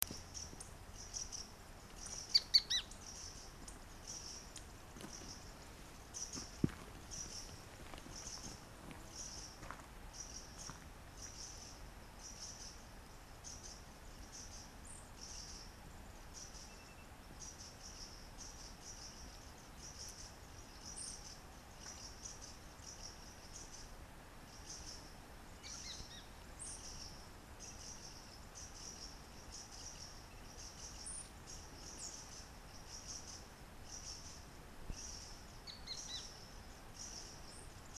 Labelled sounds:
Rusty-headed Spinetail (Synallaxis fuscorufa)
- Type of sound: song
- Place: RNA El Dorado, Sierra de Santa Marta, Magdalena, Colombia
- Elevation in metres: 1800